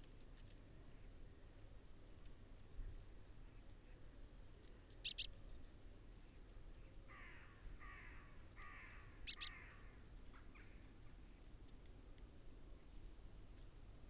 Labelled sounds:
Eurasian Blue Tit (Cyanistes caeruleus)
- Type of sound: call